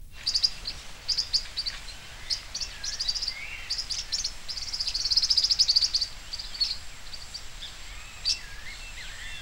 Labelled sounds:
Green-rumped Parrotlet (Forpus passerinus)
- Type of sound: call
- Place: Boca de Macareo, Delta Amac 20 -, Venezuela
- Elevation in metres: 60
- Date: 2003-08-03 17:00